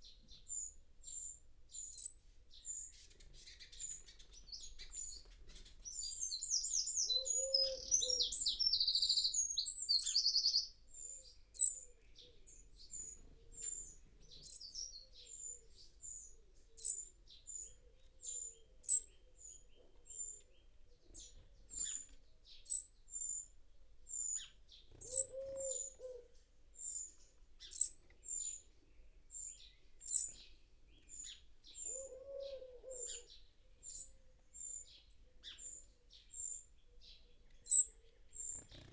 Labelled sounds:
Eurasian Wren (Troglodytes troglodytes)
- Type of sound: call